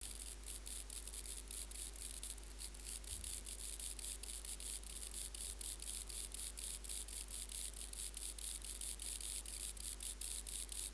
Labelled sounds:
Chorthippus karelini
- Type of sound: courtship song
- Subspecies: bruttius
- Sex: male
- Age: adult
- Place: Calabria, Lago Ampollino, Cantoniera Berberano, Italy
- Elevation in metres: 1280
- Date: 1997-09-08 00:30
- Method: studio recording
- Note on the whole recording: specimen 2+f, mic, balts, begin opname verstoord door video-opname, 28°C, setting:10, social: mf